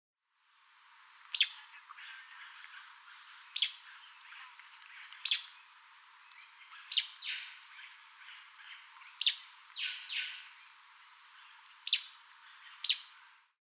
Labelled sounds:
Black-chinned Antbird (Hypocnemoides melanopogon)
- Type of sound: call
- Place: La Pedregoza, Puerto Carreño, Vichada, Colombia
- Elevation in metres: 60
- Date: 2013-01-04 06:05